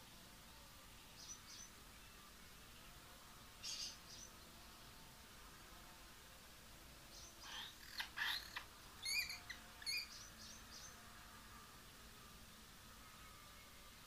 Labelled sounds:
Lesser Kestrel (Falco naumanni)